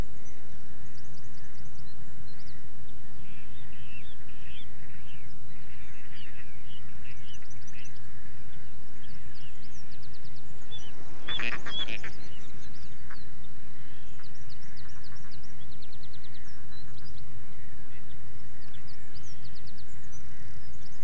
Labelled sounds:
Gadwall (Mareca strepera)
- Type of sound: call
- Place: Tacumshane, Wexford, County Wexford, Ireland
- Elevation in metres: 0
- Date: 2022-04-01 07:30